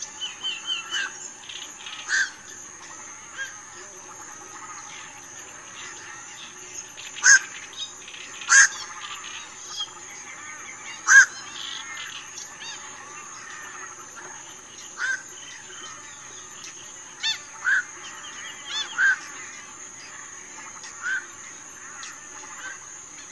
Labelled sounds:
Black-crowned Night Heron (Nycticorax nycticorax)
- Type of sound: flight call
- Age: adult
- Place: Montsià (near Els Muntells), Tarragona, Catalunya, Spain
- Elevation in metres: 0
- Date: 2022-05-19 20:30